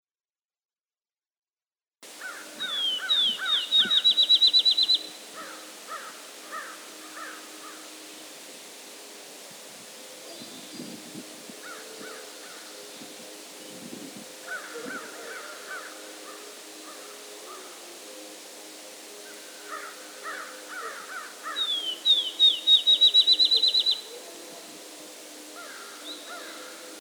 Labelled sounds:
Field Sparrow (Spizella pusilla)
- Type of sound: song
- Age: adult
- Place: Sherman, Chautauqua County, New York, United States
- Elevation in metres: 550
- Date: 2002-06-16 07:30
- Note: Old successional field Normalized to -3Db, High pass Filter used @ 250 hZ. Background Species: American Crow